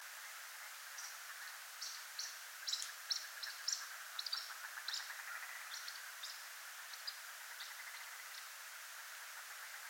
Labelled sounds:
Eurasian Woodcock (Scolopax rusticola)
- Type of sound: flight call
- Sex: male
- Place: Hansmyra, Straumsbukta, Norway
- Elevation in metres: 90
- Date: 2016-04-24 03:00
- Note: Zoom H5 Telinga stereo Overnight recording